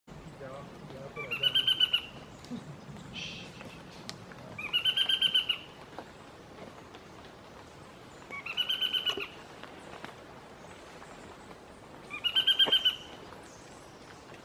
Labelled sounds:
Narino Tapaculo (Scytalopus vicinior)
- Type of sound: song
- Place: Reserva Natural Cerro El Ingles, Valle del Cauca, Colombia
- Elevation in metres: 2100
- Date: 2018-08-05 09:30